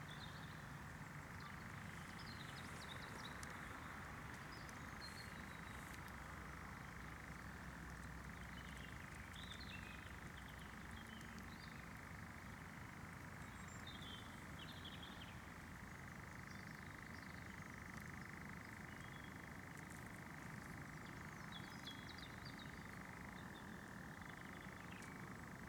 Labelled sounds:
European Nightjar (Caprimulgus europaeus)
- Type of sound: song